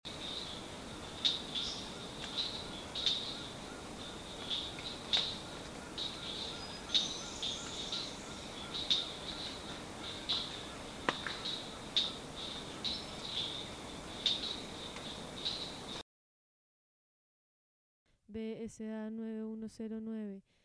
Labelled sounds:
Andean Pygmy Owl (Glaucidium jardinii)
- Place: Vereda Carrizal, Sisavita, Colombia
- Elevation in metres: 2150
- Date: 2002-04-01